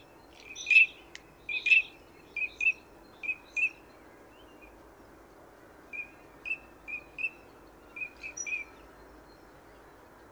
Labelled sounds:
Eurasian Teal (Anas crecca)
- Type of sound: call